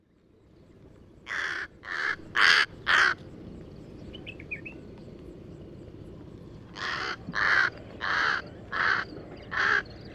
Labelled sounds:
Brown-necked Raven (Corvus ruficollis)
- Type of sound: flight call
- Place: Wamm Farms, Dibba Al Fujairah, Fujairah, United Arab Emirates
- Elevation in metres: 20
- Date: 2022-10-13 08:30